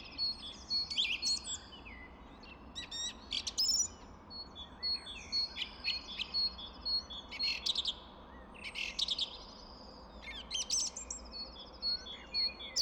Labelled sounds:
Song Thrush (Turdus philomelos)
- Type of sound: song